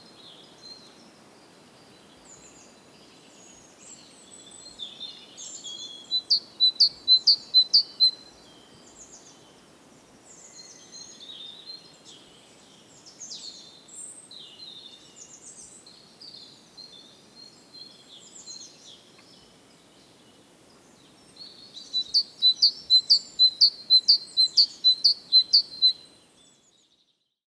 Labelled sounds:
Great Tit (Parus major)
- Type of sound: song